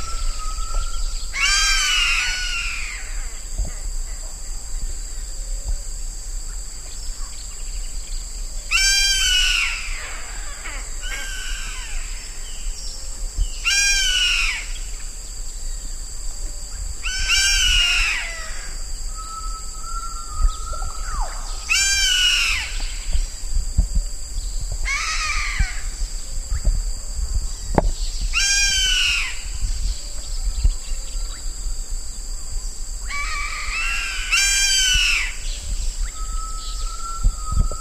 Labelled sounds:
Black Caracara (Daptrius ater)
- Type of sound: call